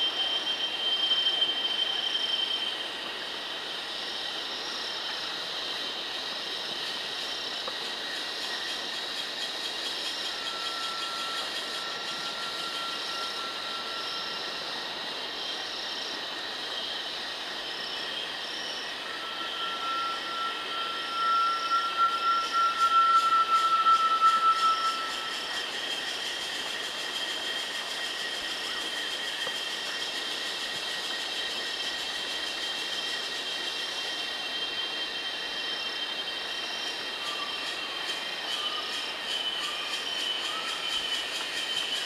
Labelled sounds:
Brazilian Tinamou (Crypturellus strigulosus)
- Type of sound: song